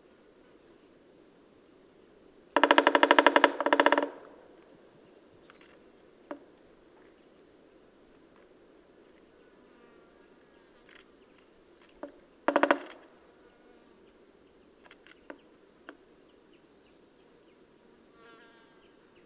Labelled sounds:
Eurasian Three-toed Woodpecker (Picoides tridactylus)
- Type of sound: drumming